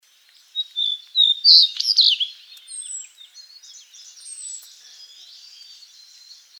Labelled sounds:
White-bellied Redstart (Luscinia phaenicuroides)
- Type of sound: song
- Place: Emei Shan National Park, Sichuan, China
- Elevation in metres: 2200
- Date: 2006-05-09 08:00